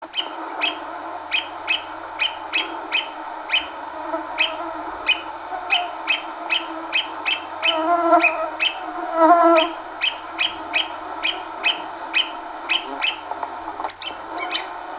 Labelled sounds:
Little Curlew (Numenius minutus)
- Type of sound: alarm call
- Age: adult
- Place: Abyysky District, Sakha Republic, Russian Federation
- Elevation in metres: 60
- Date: 2004-07-03 10:30
- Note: Taken from a video file of a bird shot by I. Fedorov